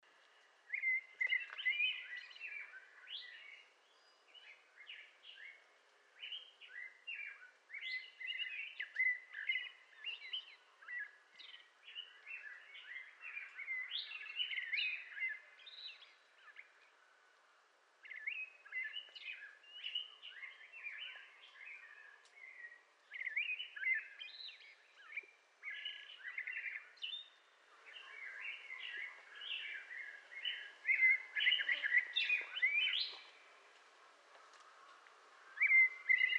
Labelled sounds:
Rufous-backed Thrush (Turdus rufopalliatus)
- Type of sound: song
- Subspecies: rufopalliatus
- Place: Cañón Cieneguilla, Alamos, Sonora, MX, Mexico
- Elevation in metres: 400
- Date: 2018-07-22 08:32
- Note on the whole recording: not seen; singing from inside TDF; whistle call was by another bird chasing a silent magpie-jay